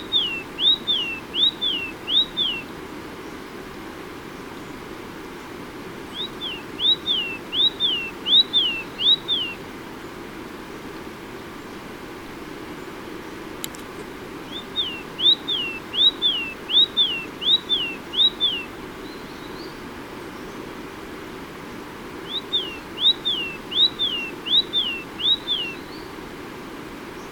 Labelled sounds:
Green-backed Tit (Parus monticolus)
- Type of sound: song